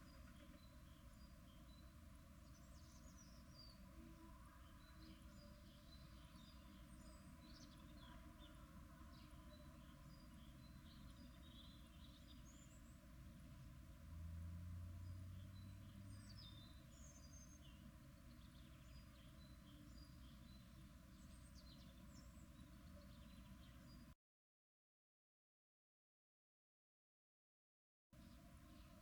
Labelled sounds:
Song Thrush (Turdus philomelos)